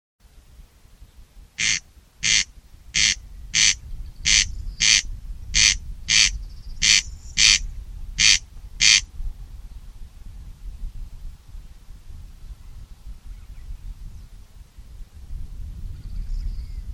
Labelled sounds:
Corn Crake (Crex crex)
- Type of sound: song
- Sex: male
- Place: Sveti Iliya, Strelcha, Pazardzhik Province, Bulgaria
- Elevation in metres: 460
- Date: 2015-05-01 16:21
- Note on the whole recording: Four songs of a Corn Crake. Intervals between calls are not shortened